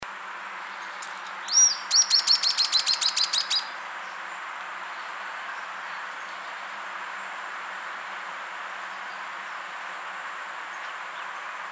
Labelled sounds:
Social Flycatcher (Myiozetetes similis)
- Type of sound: call
- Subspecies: pallidiventris
- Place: PN Iguazu, Missiones, Argentina
- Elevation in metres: 190
- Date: 2011-02-19 17:20
- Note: Natural vocalization from a bird sitting about 7m up in trees at the edge of the parking lot at the park hotel